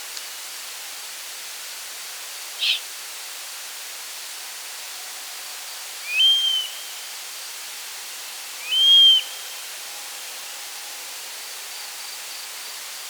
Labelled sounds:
Eurasian Stone-curlew (Burhinus oedicnemus)